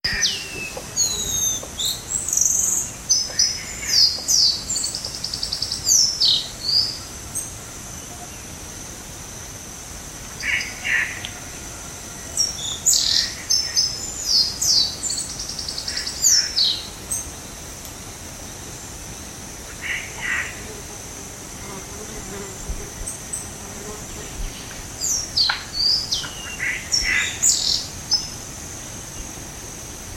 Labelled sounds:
Cassin's Flycatcher (Muscicapa cassini)
- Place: Bakoumba, Lekoko, Haut-Ogooue, Gabon
- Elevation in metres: 600
- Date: 2021-08-15 08:29
- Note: From the bank of a small lake